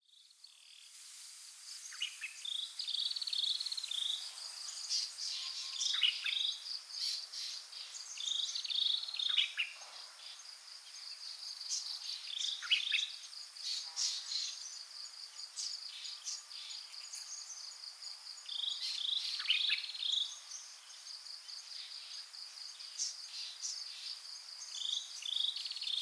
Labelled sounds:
Stripe-throated Bulbul (Pycnonotus finlaysoni)
- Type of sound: song, subsong
- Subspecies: eous
- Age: adult
- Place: Thọ Quang, Sơn Trà, Da Nang, Vietnam
- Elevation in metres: 380
- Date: 2022-06-04 09:00